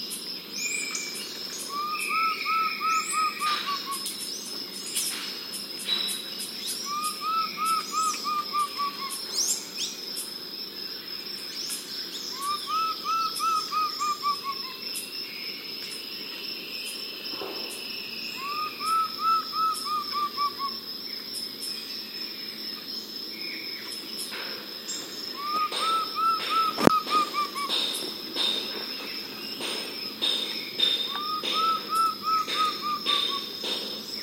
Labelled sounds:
Plumbeous Antvireo (Dysithamnus plumbeus)
- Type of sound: song
- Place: RPPN Serra Bonita, Camacan, Bahia., Brazil
- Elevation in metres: 850
- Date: 2017-03-24 08:00